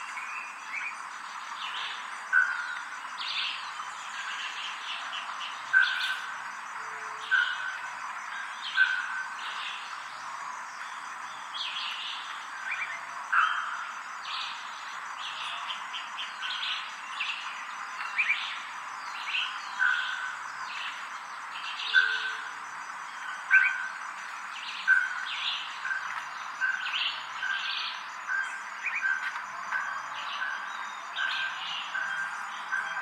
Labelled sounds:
Bare-throated Bellbird (Procnias nudicollis)
- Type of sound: song